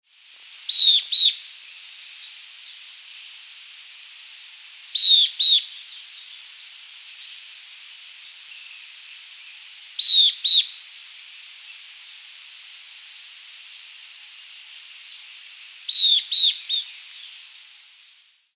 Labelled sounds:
Euler's Flycatcher (Lathrotriccus euleri)
- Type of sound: song
- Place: Reserva Yaguarundi, Misiones, Argentina